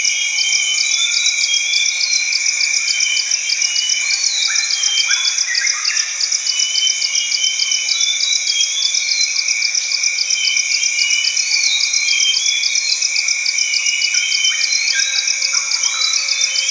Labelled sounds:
Forest Robin (Stiphrornis erythrothorax)
- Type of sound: song